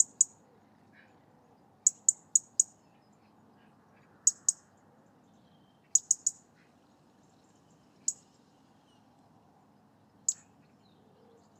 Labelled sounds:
European Robin (Erithacus rubecula)